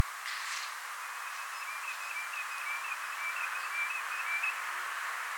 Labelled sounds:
European Golden Plover (Pluvialis apricaria)
- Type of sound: song
- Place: Maarn, Utrechtse Heuvelrug, Utrecht, Netherlands
- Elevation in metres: 10
- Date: 2019-03-27 20:00